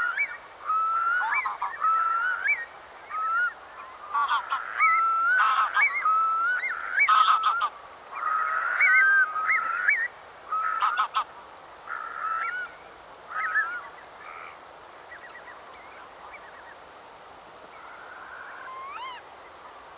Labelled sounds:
Eurasian Curlew (Numenius arquata)
- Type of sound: call